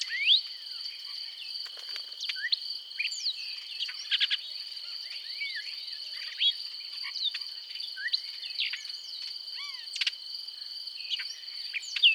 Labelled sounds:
Hooded Oriole (Icterus cucullatus)